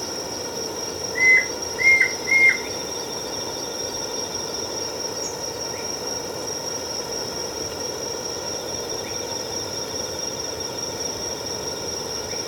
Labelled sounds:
White-bellied Antpitta (Grallaria hypoleuca)